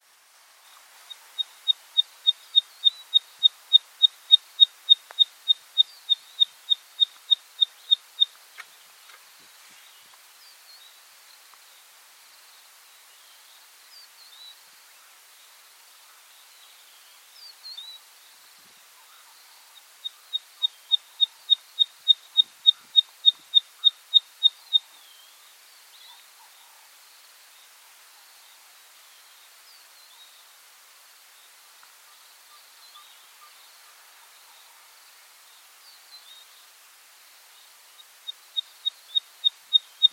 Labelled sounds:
Neddicky (Cisticola fulvicapilla)
- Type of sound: song
- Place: Ndlambe Local Municipality (near Bathurst), Western District, Eastern Cape, South Africa
- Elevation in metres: 260
- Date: 2022-01-14 06:43
- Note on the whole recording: Singing from the top of a shrub in scrubby bush